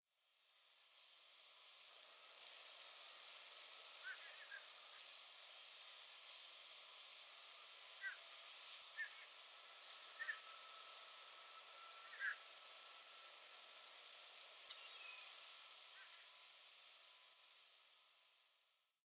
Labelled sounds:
Northern Cardinal (Cardinalis cardinalis)
- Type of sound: call
- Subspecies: floridanus
- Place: Savannah, Chatham County, Georgia, United States
- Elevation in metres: 10
- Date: 2021-12-15 08:00